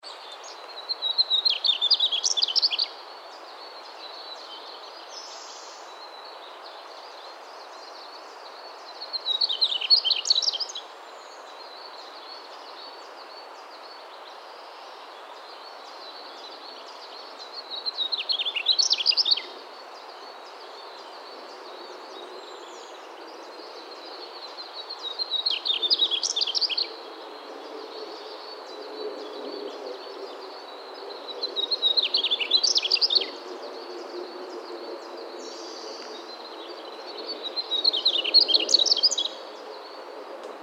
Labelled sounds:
Mugimaki Flycatcher (Ficedula mugimaki)
- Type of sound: song
- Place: Kabansky District, Buryatiya Republits, Russian Federation
- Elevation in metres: 550
- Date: 2019-06-06 10:30